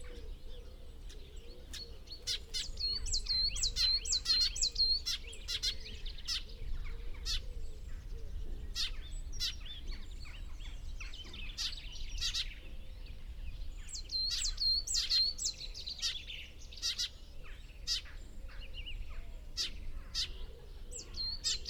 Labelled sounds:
Coal Tit (Periparus ater)
- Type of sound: call